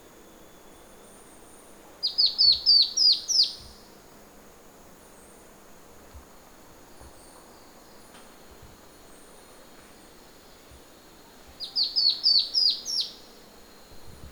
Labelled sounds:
Black-throated Antbird (Myrmophylax atrothorax)
- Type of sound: song
- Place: Trash trail, Las Claritas, Sifontes, Bolívar, Venezuela
- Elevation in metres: 170
- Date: 2013-08-12 08:08